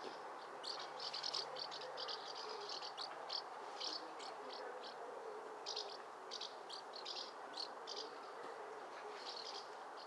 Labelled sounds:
Common House Martin (Delichon urbicum)
- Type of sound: flight call